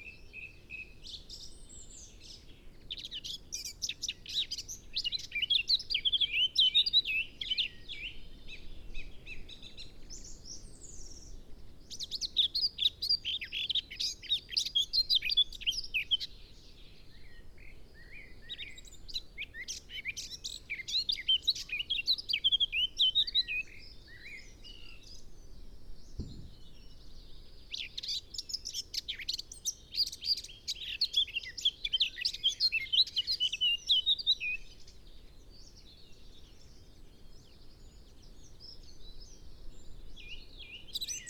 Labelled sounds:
Eurasian Blackcap (Sylvia atricapilla)
- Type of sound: song